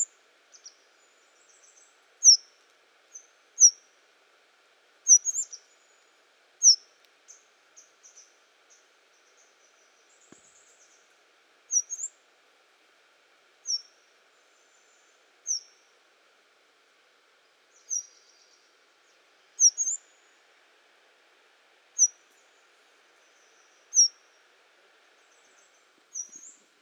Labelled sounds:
Grey Wagtail (Motacilla cinerea)
- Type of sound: alarm call